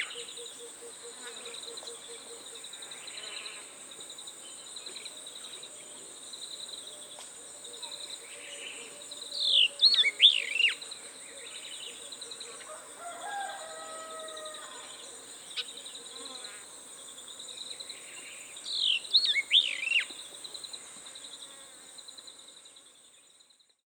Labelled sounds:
White-shouldered Black Tit (Melaniparus guineensis)
- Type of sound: song